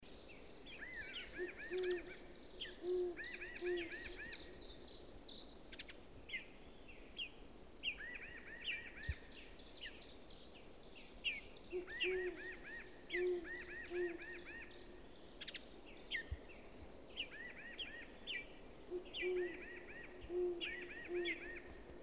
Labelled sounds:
Western Bluebird (Sialia mexicana)
- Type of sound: call, dawn song
- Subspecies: anabelae
- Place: Observatorio area, Sierra San Pedro Martir, Baja California, Mexico
- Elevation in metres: 2400
- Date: 2001-06-16 05:20